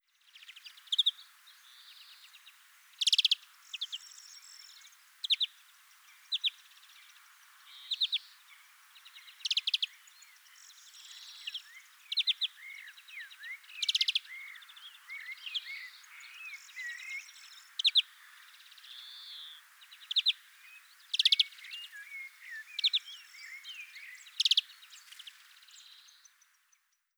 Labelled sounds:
European Greenfinch (Chloris chloris)
- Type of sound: call
- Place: León (near Viloria de la Jurisdicción), León, Castilla y León, Spain
- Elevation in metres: 800
- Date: 2024-03-24 19:00
- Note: A group of four birds roosting in a willow tree and emitting contact calls to each other. Birds that would be gathering to enter the known roost. HPF 1800hz/36db to reduce the traffic noise nearby